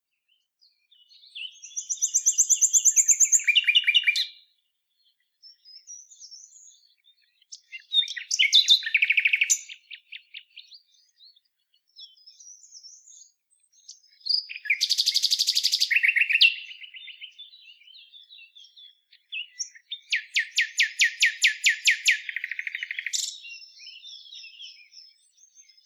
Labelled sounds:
Common Nightingale (Luscinia megarhynchos)
- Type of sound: song
- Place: Muttersholtz, Bas-Rhin, Grand Est, France
- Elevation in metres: 160
- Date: 2016-05-08 11:22